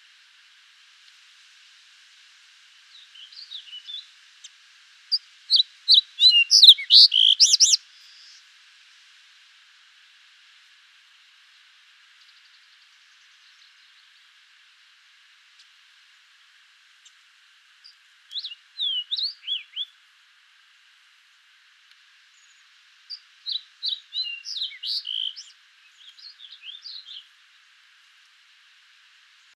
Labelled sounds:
Slate-colored Fox Sparrow (Passerella schistacea)